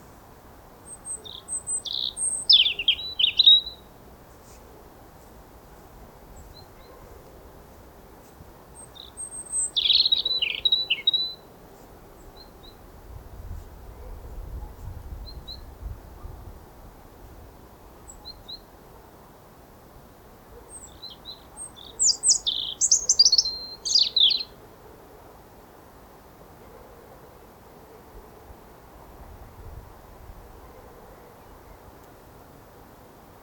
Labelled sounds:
European Robin (Erithacus rubecula)
- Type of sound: song
- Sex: male
- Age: adult
- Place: Sovata, Sovata, Mureș County, Romania
- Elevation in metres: 550
- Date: 2022-05-01 14:01